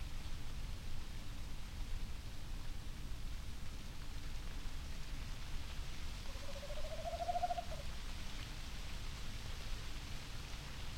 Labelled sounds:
Tawny Owl (Strix aluco)
- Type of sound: call